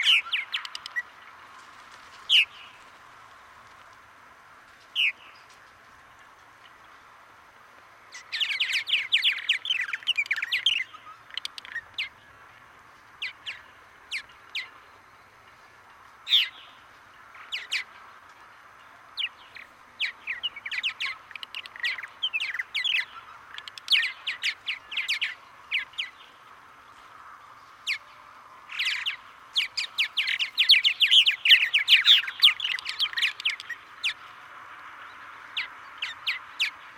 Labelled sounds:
Purple Martin (Progne subis)